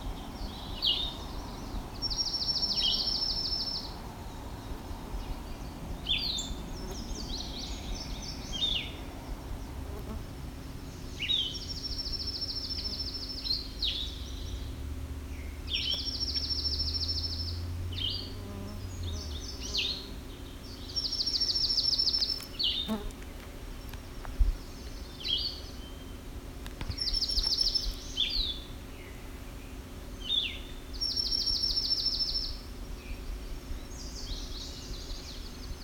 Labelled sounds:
Chipping Sparrow (Spizella passerina)
- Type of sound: song
- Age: adult
- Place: Mt Pisgah Campground, Haywood Cty, North Carolina, United States
- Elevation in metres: 1500
- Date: 2020-06-23 7:03